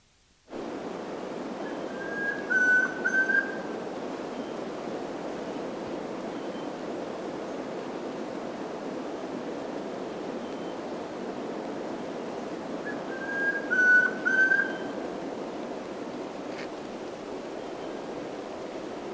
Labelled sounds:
Chestnut-crowned Antpitta (Grallaria ruficapilla)
- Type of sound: song
- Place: Huila, San Agustín, Reserva Los Yalcones, El Palmar. Interfluvio Quebrada El Palmar - Rio Balseros, Colombia
- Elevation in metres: 2500
- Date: 2005-08-15 8:53